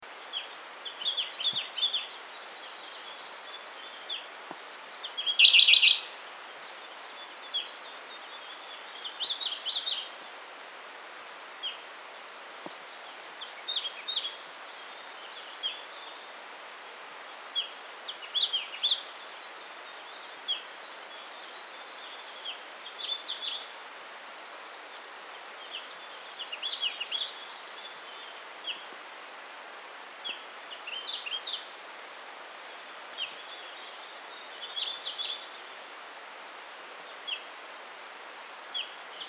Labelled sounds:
Indian Blue Robin (Larvivora brunnea)
- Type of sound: song
- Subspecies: brunnea
- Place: Zangjialou, Jiuzhaigou National Park, Sichuan, China
- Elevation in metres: 2400
- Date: 2013-06-05 07:42